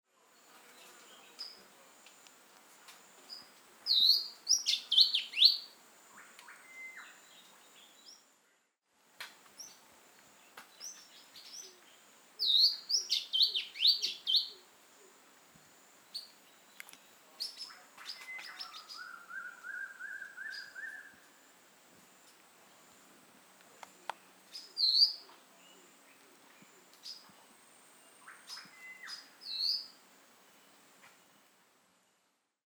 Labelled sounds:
Rufous-banded Honeyeater (Conopophila albogularis)
- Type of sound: call, song, song/calls
- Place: Lake Warangai, East Sepik Province, Papua New Guinea
- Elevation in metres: 45
- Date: 2010-06-16 10:35